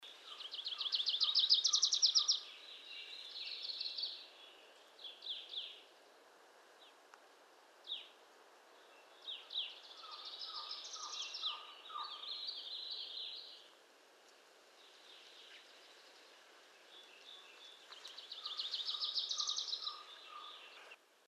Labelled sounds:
Grace's Warbler (Setophaga graciae)
- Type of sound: song
- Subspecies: graciae
- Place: Mesa El Campanero, Yécora, Sonora, Mexico
- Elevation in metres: 2100
- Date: 2018-05-16 09:27